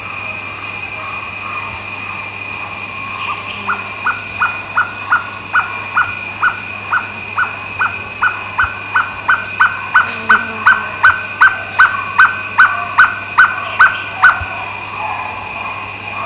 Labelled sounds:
Amazonian Trogon (Trogon ramonianus)
- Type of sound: call
- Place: Cocha Cashu Biological Station, Manu National Park, Peru
- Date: 2001-10-06
- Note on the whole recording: Certainty: 80%. long series of calls. Habitat: Evergreen lowland forest, Flood plain forest. Ref: CC12B045